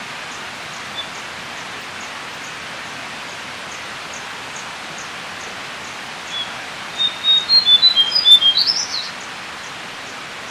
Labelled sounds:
Lesser Shortwing (Brachypteryx leucophris)
- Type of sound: song
- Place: Gunung Halimun NP, West Java, Indonesia
- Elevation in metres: 1300
- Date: 2014-09-29 08:00